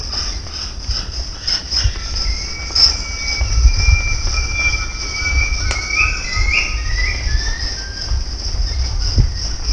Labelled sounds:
Long-tailed Woodcreeper (Deconychura longicauda)
- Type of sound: song
- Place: Cocha Cashu Biological Station, Manu National Park, Peru
- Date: 2001-09-12